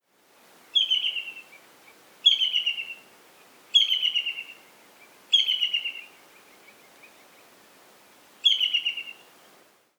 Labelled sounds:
Brown-hooded Kingfisher (Halcyon albiventris)
- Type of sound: call
- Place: Mopane Bush Camp, South Africa
- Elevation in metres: 550
- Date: 2018-09-03 06:09
- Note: Bird calling at Mopani Bush Lodge, Limpopo, South Africa. Amplification Peak -3.0dB, Noise Reduction 12dB, High Pass Filter 300hz 12dB